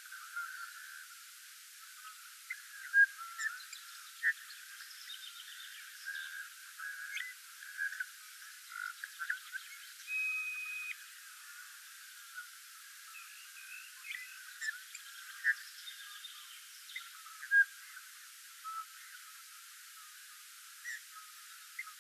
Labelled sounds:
Eurasian Bullfinch (Pyrrhula pyrrhula)